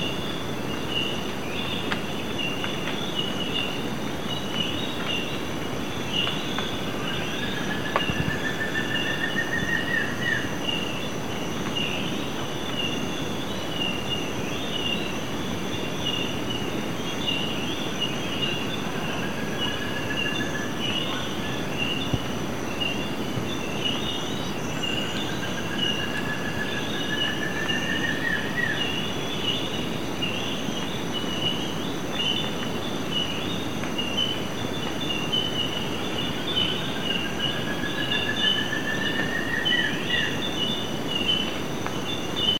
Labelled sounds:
Greyish Mourner (Rhytipterna simplex)
- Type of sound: song